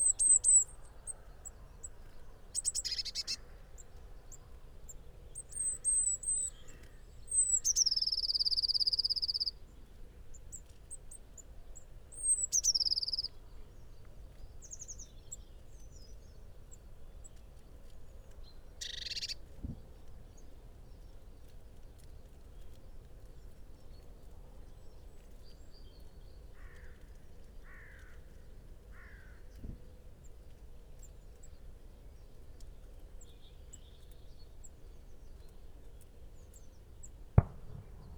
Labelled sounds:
Eurasian Blue Tit (Cyanistes caeruleus)